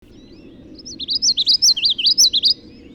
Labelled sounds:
Common Yellowthroat (Geothlypis trichas)
- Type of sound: song
- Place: Vernon Marsh, Waukesha County, Wisconsin, United States
- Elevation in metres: 237
- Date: 2009-06-14 06:30